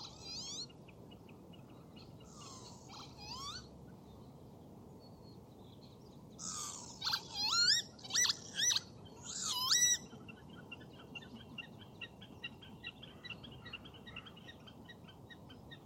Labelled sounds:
Common Snipe (Gallinago gallinago)
- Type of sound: call